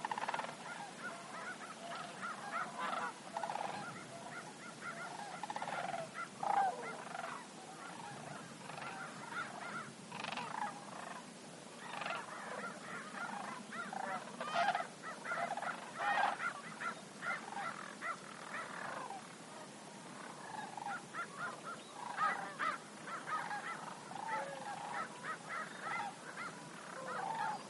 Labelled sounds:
Sandhill Crane (Antigone canadensis)
- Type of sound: call